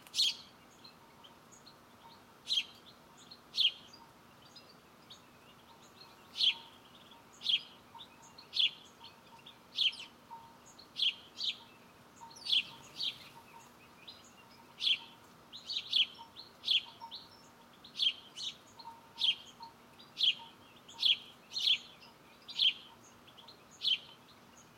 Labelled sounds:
House Sparrow (Passer domesticus)